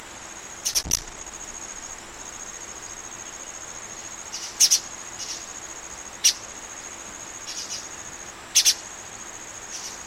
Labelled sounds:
Bornean Spiderhunter (Arachnothera everetti)
- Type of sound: call
- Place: Borneo Rainforest Lodge, Danum Valley, Sabah, Borneo, Malaysia
- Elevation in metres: 170
- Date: 2015-01-14 07:30